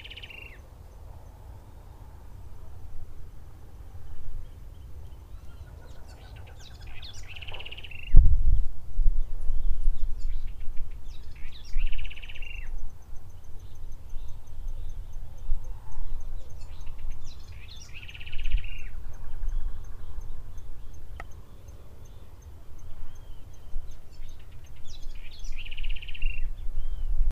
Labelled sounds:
House Wren (Troglodytes aedon)